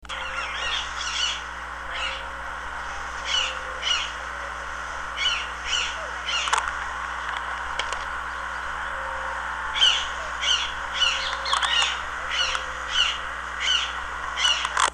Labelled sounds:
Azure Jay (Cyanocorax caeruleus)
- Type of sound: call
- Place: Florianópolis/SC, próximo a Lagoa da Conceição, Brazil
- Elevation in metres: 0
- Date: 2007-11-16 09:00